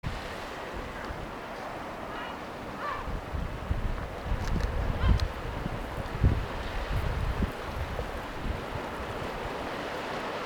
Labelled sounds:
Armenian Gull (Larus armenicus)
- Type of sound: flight call
- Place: Antalya, Muratpaşa, Antalya, Turkey
- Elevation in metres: 30
- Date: 2023-01-29 08:30